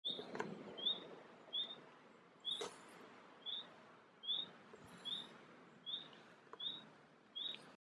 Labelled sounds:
Common Redstart (Phoenicurus phoenicurus)
- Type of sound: alarm call
- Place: Cevio, Vallemaggia, Ticino, Switzerland
- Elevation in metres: 440
- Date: 2017-06-11 09:30